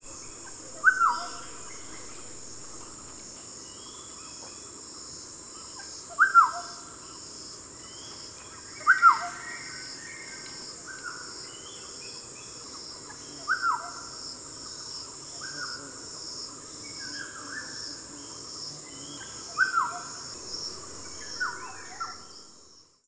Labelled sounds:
Maroon Oriole (Oriolus traillii)
- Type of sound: song
- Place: Deo Nui San, Vietnam
- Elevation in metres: 1000
- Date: 2013-01-04 09:58